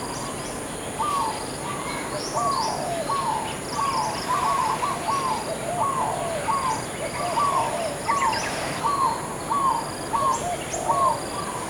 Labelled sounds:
Spotted Dove (Spilopelia chinensis)
- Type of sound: call
- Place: Sumatra, Kabupaten Pelalawan, Riau, Indonesia
- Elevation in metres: 10
- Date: 2019-02-16 08:00